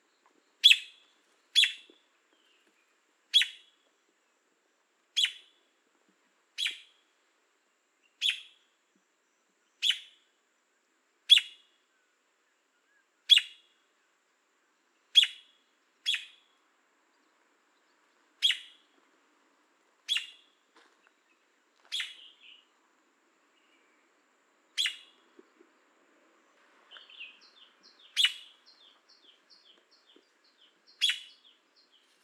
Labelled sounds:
Masked Laughingthrush (Pterorhinus perspicillatus)
- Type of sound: call
- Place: Plover Cove Reservoir, New Territories, Hong Kong, China
- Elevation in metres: 40
- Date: 2012-04-19 06:30
- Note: One bird foraging in dense shrubland. Normalised, 8dB NR, 12dB HP 400Hz